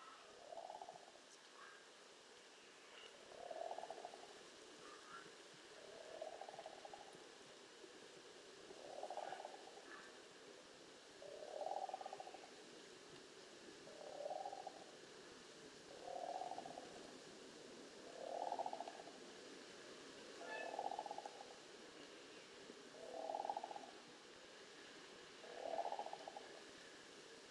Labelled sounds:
Green Ibis (Mesembrinibis cayennensis)
- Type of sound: call